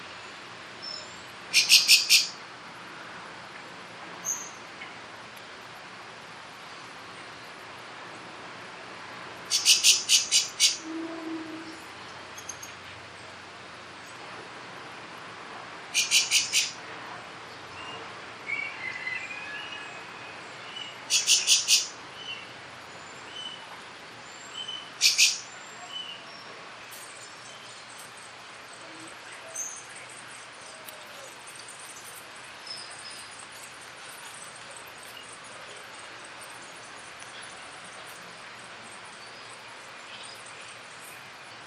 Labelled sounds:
Pale-breasted Thrush (Turdus leucomelas)
- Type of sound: call
- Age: adult, nestling
- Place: Caldas Novas-Goiás: Pousada Jardim das Primaveras, Brazil
- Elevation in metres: 700
- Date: 2022-08-26 8:26